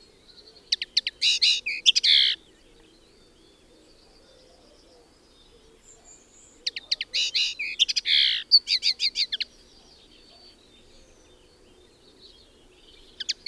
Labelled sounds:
Common Linnet (Linaria cannabina)
- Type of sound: song